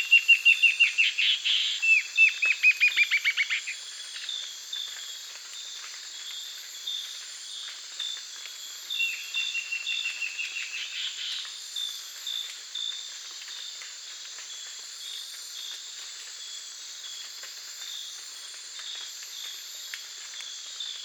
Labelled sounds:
Spix's Warbling Antbird (Hypocnemis striata)
- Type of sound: song